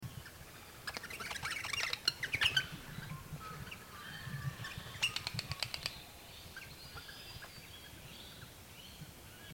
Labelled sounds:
Crimson Rosella (Platycercus elegans)
- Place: Greenvale, City of Hume, Victoria, Australia
- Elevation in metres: 150
- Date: 2021-09-30 10:00
- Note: Several birds calling while flying through the bush